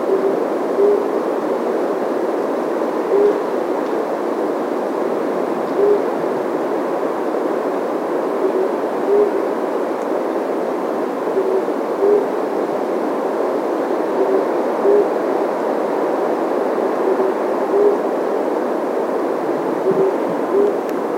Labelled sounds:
Flammulated Owl (Psiloscops flammeolus)
- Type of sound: song